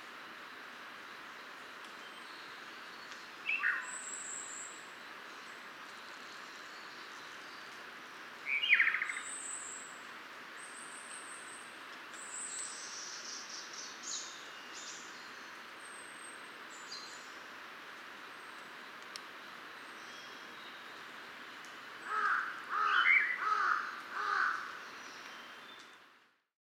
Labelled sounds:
Amami Thrush (Zoothera major)
- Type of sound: song